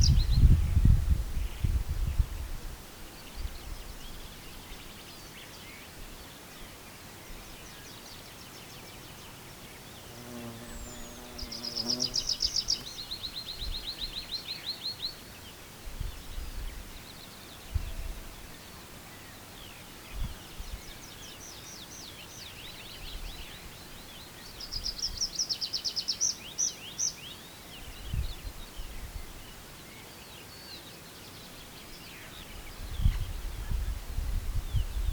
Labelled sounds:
Tree Pipit (Anthus trivialis)
- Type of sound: song